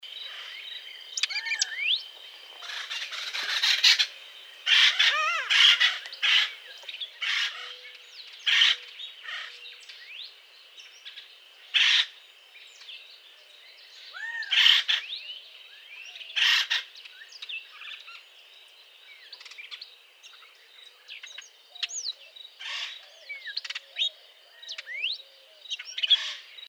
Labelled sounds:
Acorn Woodpecker (Melanerpes formicivorus)
- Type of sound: call
- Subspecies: formicivorus
- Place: Portal, Arizona, United States
- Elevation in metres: 1400
- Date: 2015-06-15 04:42
- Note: waking up calls (first calls of the morning), the usual outburst of a clan, here high in sycamore trees